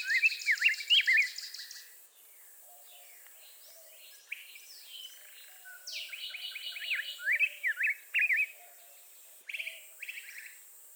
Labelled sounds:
Yellow Grosbeak (Pheucticus chrysopeplus)
- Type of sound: song